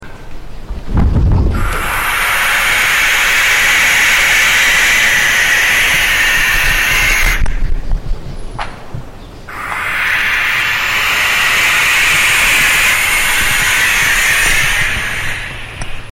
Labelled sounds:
American Barn Owl (Tyto furcata)
- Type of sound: song
- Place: Leopoldo de Bulhões, Goiás., Brazil
- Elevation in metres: 860
- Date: 2009-07-09 13:00
- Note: Um casal de Tyto alba, aproveitaram um velho galpão para abrigo de grãos, apossaram um reservatório de água para se aninharem - o som provém de uma ninhada de filhotes em número de cinco indivíduos